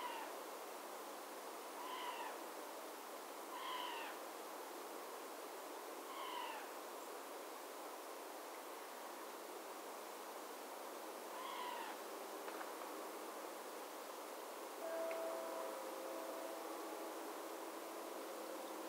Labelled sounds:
Eurasian Jay (Garrulus glandarius)
- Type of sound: call